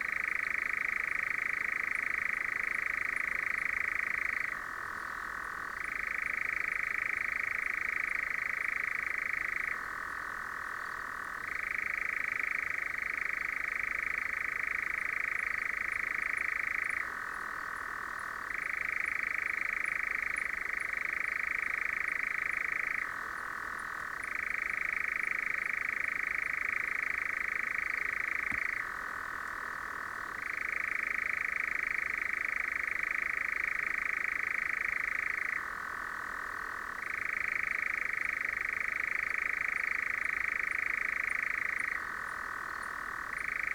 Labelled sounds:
European Nightjar (Caprimulgus europaeus)
- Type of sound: song